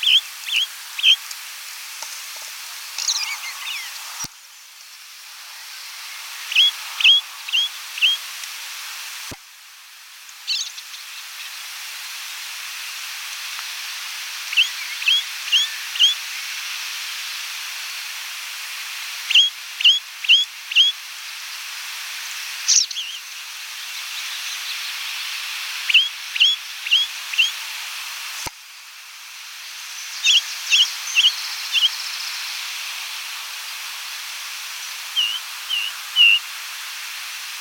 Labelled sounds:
Ring Ouzel (Turdus torquatus)
- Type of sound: song